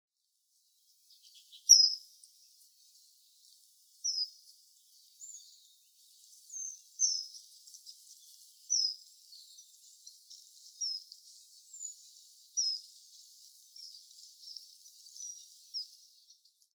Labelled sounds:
Common Kingfisher (Alcedo atthis)
- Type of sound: call
- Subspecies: bengalensis
- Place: Shanghai Botanical Garden, China
- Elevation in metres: 10
- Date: 2021-04-18 16:00